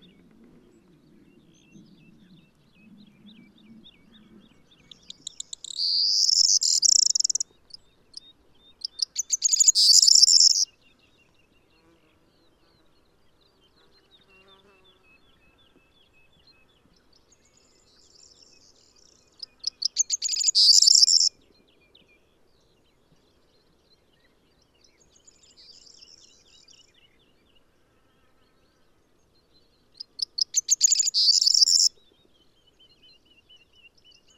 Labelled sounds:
Corn Bunting (Emberiza calandra)
- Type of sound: song